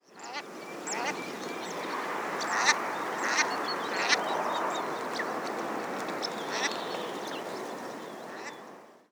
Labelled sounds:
Common Shelduck (Tadorna tadorna)
- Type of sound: call
- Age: adult
- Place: Daviaud, l'Espérance, France
- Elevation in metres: 0
- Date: 2022-04-22 17:43